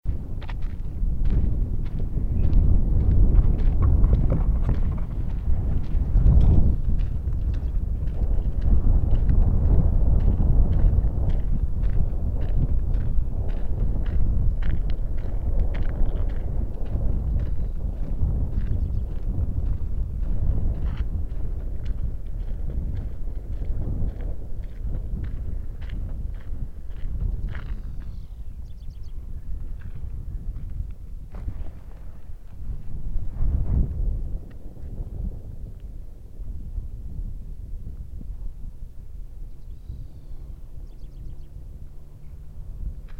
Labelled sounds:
Short-billed Pipit (Anthus furcatus)
- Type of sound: Song
- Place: Ruta 64 y Rio Chico, Jujuy, Argentina
- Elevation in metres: 3500
- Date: 2012-02-13 17:00
- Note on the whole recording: Flight display. Área de pasto de suelo húmedo de 10-15 cm. Despliegue completo con la anterior grabacion (unirla) con la siguiente y subsiguiente